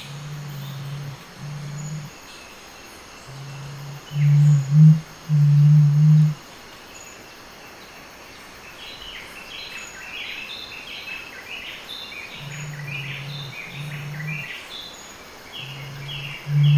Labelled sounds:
Bare-faced Curassow (Crax fasciolata)
- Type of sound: song